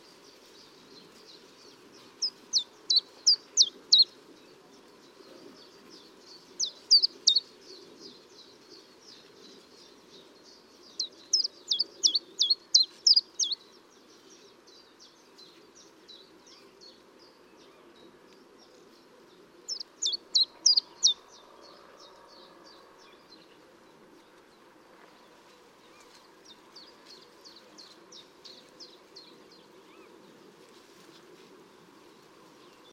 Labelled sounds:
Common Chiffchaff (Phylloscopus collybita)
- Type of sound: song